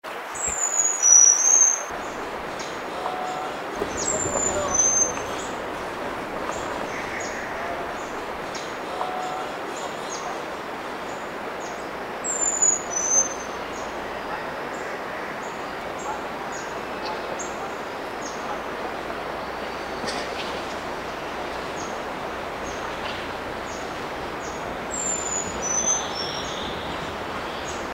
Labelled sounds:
Small Niltava (Niltava macgrigoriae)
- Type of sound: song
- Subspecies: signata
- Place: Jigme Dorji National Park, Tashitang, Bhutan
- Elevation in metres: 1700
- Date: 2012-11-05 09:00
- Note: Close to the river so loads of water noise